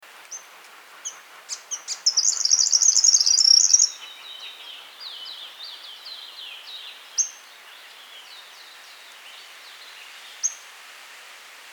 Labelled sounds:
Usambara Double-collared Sunbird (Cinnyris usambaricus)
- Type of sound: song
- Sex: male
- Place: Magamba Forest, Mazumbai Forest Reserve, Tanga, Tanzania
- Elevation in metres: 1700
- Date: 2017-10-22 12:21